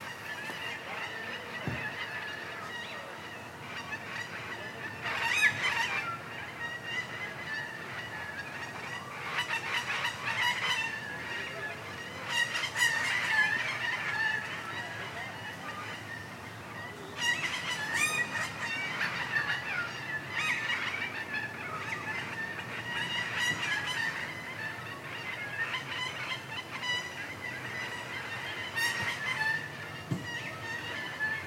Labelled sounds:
Black Currawong (Strepera fuliginosa)
- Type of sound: call
- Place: Cradle Mountain Visitor Centre, Kentish Council, Tasmania, Australia
- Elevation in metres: 850
- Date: 2023-04-17 16:00
- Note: Multiple flying around, calling